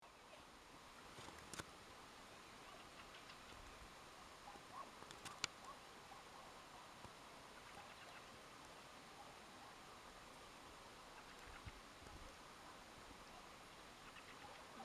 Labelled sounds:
Fieldfare (Turdus pilaris)
- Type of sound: song
- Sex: male
- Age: adult
- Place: Toky, Pidvolochys'kyi district, Ternopil's'ka oblast, Ukraine
- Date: 2021-03-29 18:35